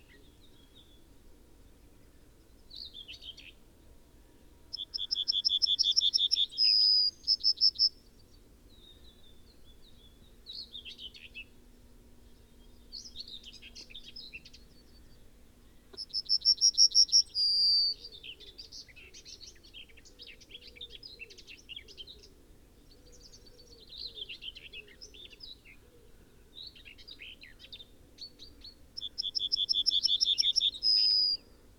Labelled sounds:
Yellowhammer (Emberiza citrinella)
- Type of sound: song